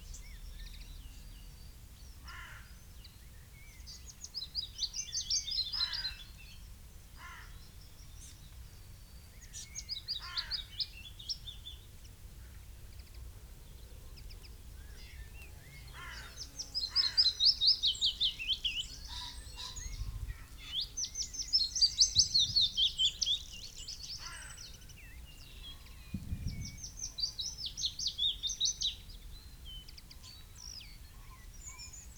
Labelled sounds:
Willow Warbler (Phylloscopus trochilus)